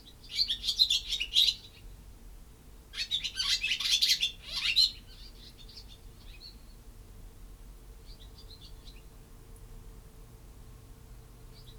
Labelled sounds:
Barn Swallow (Hirundo rustica)
- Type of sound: call